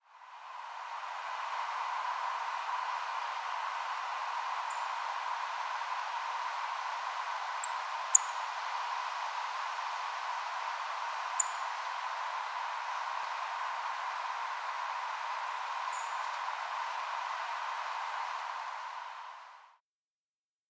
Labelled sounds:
Song Thrush (Turdus philomelos)
- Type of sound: nocturnal flight call
- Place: Stockholm, Stockholm Municipality, Stockholms län, Sweden
- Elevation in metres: 40
- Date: 2020-10-12 00:30